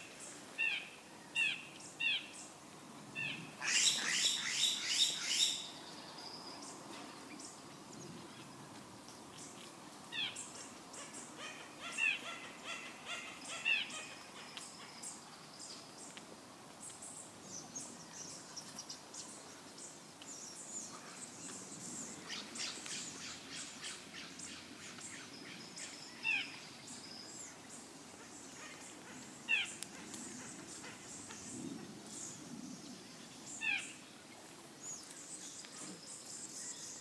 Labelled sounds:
California Scrub Jay (Aphelocoma californica)
- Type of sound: call